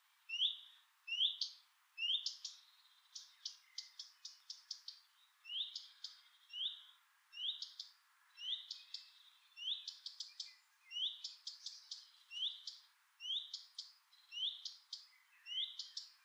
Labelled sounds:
Common Redstart (Phoenicurus phoenicurus)
- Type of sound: alarm call, call
- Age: adult
- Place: Landkreis Dahme-Spreewald (near Königs Wusterhausen), Brandenburg, Germany
- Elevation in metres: 40
- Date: 2023-07-08 04:43